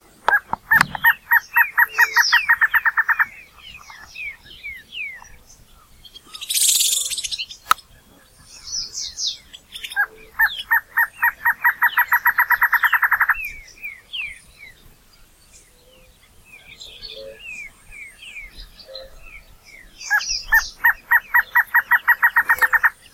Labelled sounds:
Northern Slaty Antshrike (Thamnophilus punctatus)
- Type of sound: song
- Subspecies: leucogaster
- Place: Jaen, Jaén, Cajamarca, Peru
- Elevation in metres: 700
- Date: 2020-01-28 10:30